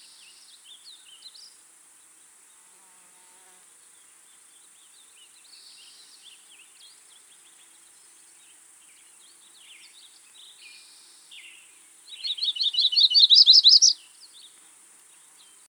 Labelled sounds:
Myrtle Warbler (Setophaga coronata)
- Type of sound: song